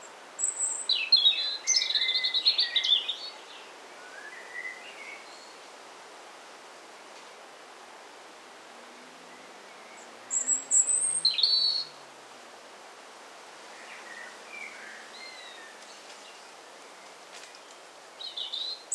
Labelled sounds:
European Robin (Erithacus rubecula)
- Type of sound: song